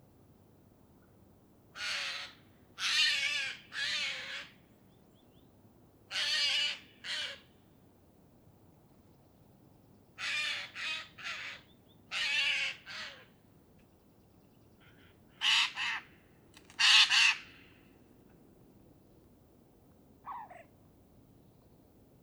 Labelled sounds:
Eurasian Jay (Garrulus glandarius)
- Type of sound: call
- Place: Vindeln, Vindeln Municipality, Västerbottens län, Sweden
- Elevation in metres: 170
- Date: 2019-03-13 07:30